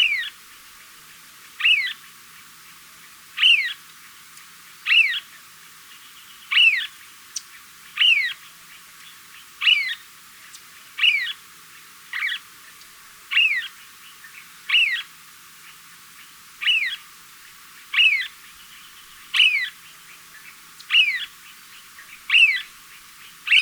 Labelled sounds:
Grey Hypocolius (Hypocolius ampelinus)
- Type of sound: call